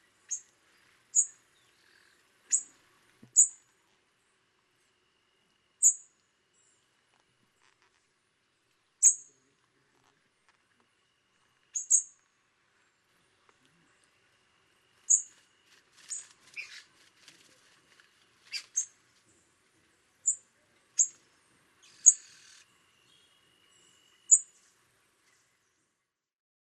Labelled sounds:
Black-fronted Brushfinch (Atlapetes nigrifrons)
- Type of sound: call